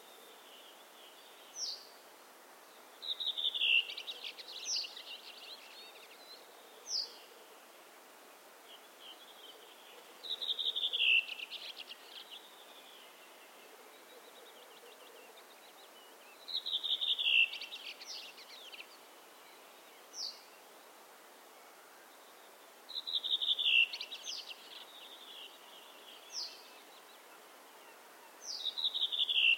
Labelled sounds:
Redwing (Turdus iliacus)
- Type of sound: song